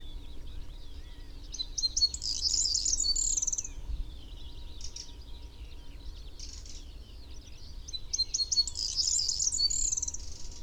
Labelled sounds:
Corn Bunting (Emberiza calandra)
- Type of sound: song
- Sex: male
- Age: adult
- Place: Ryedale District, (near Helperthorpe), North Yorkshire, England, United Kingdom
- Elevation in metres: 90
- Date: 2021-07-01 06:03
- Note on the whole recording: Corn bunting song ... xlr SASS on tripod to Zoom H5 frontline mic ... not edited ... background noise